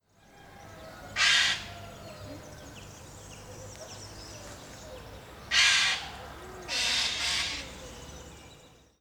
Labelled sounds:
Eurasian Jay (Garrulus glandarius)
- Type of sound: call
- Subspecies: cervicalis
- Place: Centre de Camping, Ain Soltane, Ghardimaou, Gouvernorat de Jendouba, Tunisia
- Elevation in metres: 750
- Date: 2015-11-13 07:20